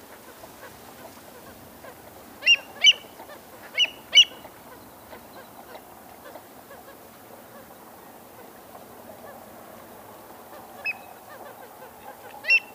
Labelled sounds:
American Avocet (Recurvirostra americana)
- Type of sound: call